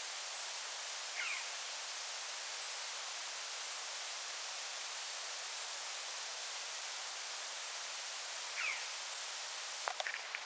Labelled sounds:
Australian Owlet-nightjar (Aegotheles cristatus)
- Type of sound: call